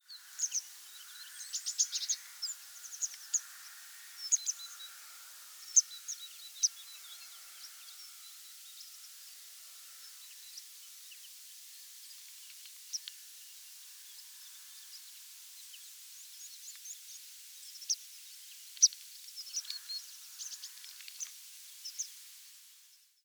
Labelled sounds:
Grey Wagtail (Motacilla cinerea)
- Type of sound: flight call
- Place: Egmond-Binnen, Bergen, Noord-Holland, Netherlands
- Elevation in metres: 10
- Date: 2018-10-06 13:00